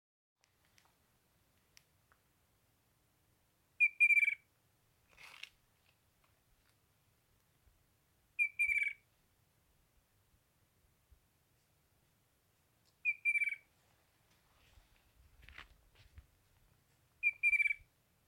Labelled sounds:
Equatorial Antpitta (Grallaria saturata)
- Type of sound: song
- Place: Andes, Salento, Quindio, Colombia
- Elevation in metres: 3400
- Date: 2019-07-29 10:30